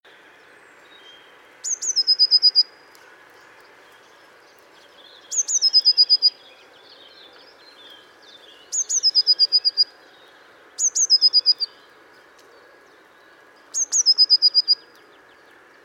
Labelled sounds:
Eurasian Blue Tit (Cyanistes caeruleus)
- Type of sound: song
- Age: adult
- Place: Geel, Antwerpen, Vlaanderen, Belgium
- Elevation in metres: 10
- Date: 2020-05-07 09:10